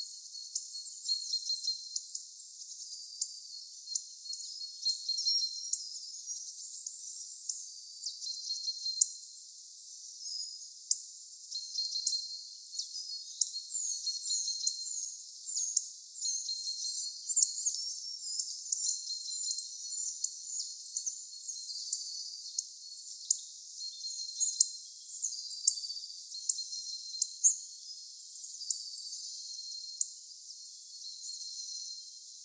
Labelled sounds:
Hawfinch (Coccothraustes coccothraustes)